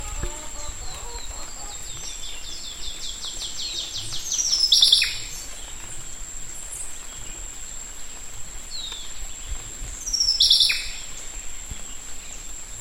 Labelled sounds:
Bay Wren (Cantorchilus nigricapillus)
- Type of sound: song type
- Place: vereda Pajonal, Anorí, Antioquia 1100 song, Colombia
- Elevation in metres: 2
- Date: 2016-04-05 07:00